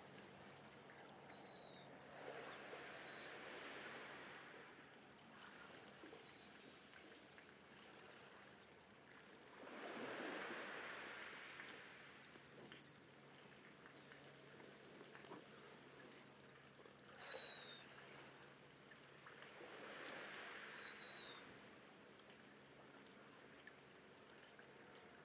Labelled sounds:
Black Guillemot (Cepphus grylle)